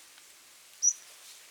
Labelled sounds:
Yellow-browed Warbler (Phylloscopus inornatus)
- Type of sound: call, flight call
- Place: Ouessant, Finistère, Bretagne, France
- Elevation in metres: 30
- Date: 2021-11-08 09:30